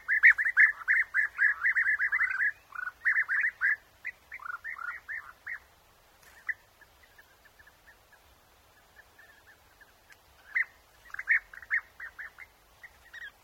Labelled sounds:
European Bee-eater (Merops apiaster)